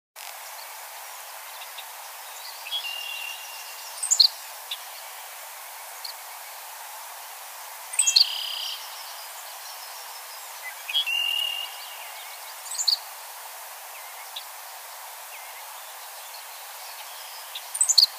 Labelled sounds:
Henslow's Sparrow (Centronyx henslowii)
- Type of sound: song
- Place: Morton Arboretum, DuPage County, Illinois, United States
- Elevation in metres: 220
- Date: 2016-04-23 10:20